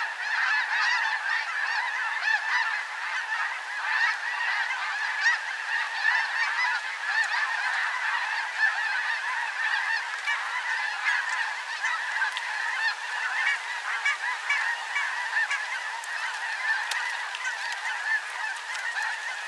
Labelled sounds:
Snow Goose (Anser caerulescens)
- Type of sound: call